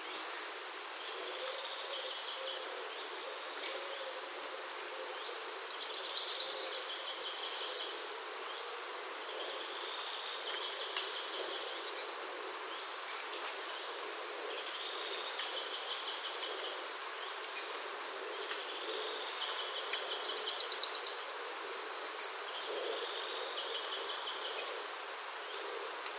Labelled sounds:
Yellowhammer (Emberiza citrinella)
- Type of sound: song